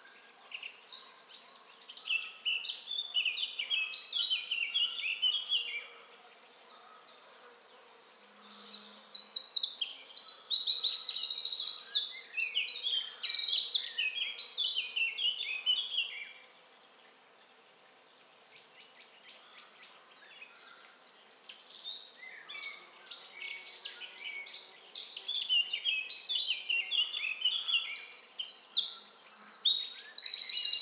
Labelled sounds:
Eurasian Wren (Troglodytes troglodytes)
- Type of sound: song